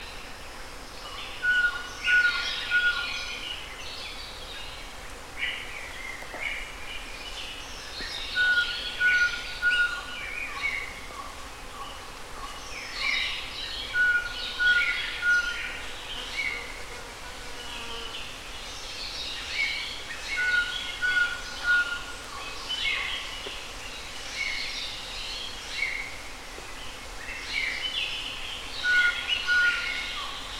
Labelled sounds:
Tamaulipas Pygmy Owl (Glaucidium sanchezi)
- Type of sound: song
- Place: Rancho El Cielo, Tamaulipas, Mexico
- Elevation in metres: 1000
- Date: 2000-06-04 16:00
- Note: ID certainty 100%. (Archiv. tape 103 side B track 30 seq. A)